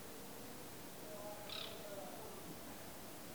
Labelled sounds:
Baillon's Crake (Zapornia pusilla)
- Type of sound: nocturnal flight call
- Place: Arles, Bouches-du-Rhône, Provence-Alpes-Côte d'Azur, France
- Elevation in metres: 10
- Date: 2020-05-08 22:54